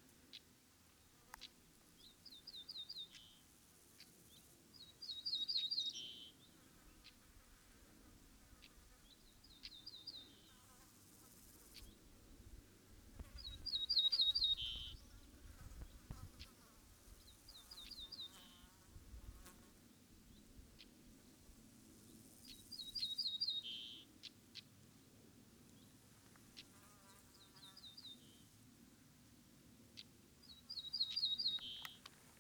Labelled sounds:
Ortolan Bunting (Emberiza hortulana)
- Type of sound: song